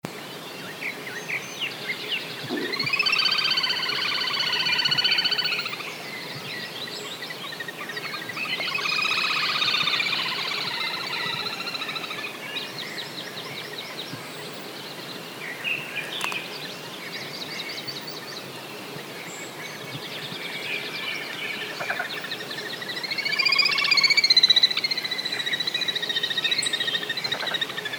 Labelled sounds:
Little Grebe (Tachybaptus ruficollis)
- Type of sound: song
- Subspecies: poggei
- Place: Maoershan (nr Forest Research Station), Heilongjiang Province, China
- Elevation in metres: 360
- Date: 2012-07-13 04:40